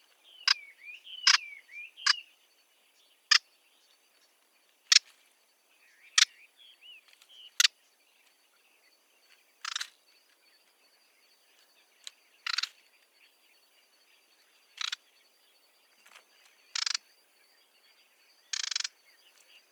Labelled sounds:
Manchurian Bush Warbler (Horornis canturians)
- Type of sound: call
- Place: Sha Lo Tung, Tai Po, New Territories, Hong Kong, China
- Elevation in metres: 170
- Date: 2004-03-20 08:00